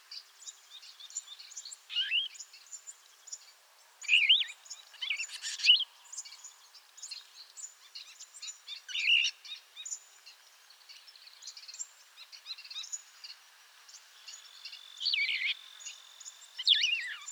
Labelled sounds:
Plumbeous Vireo (Vireo plumbeus)